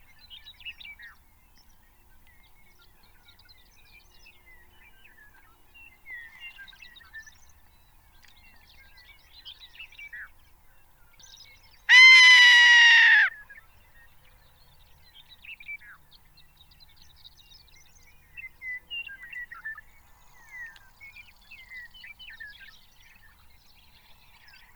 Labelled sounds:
Ferruginous Hawk (Buteo regalis)
- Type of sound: call